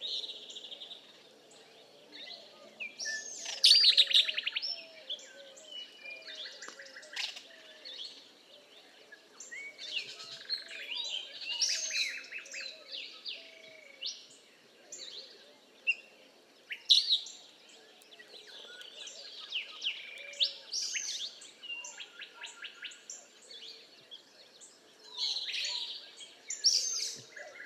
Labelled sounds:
Yellow-billed Cuckoo (Coccyzus americanus)
- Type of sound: call